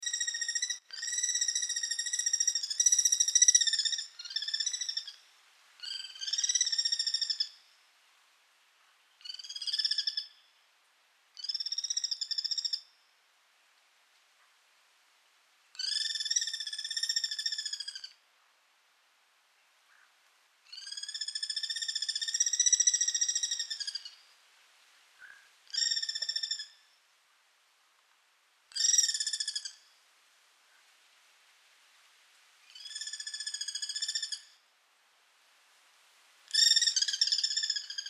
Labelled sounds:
Guira Cuckoo (Guira guira)
- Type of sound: call
- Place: Barba Azul Nature Reserve, Beni, Bolivia
- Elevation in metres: 150
- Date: 2021-11-15 08:58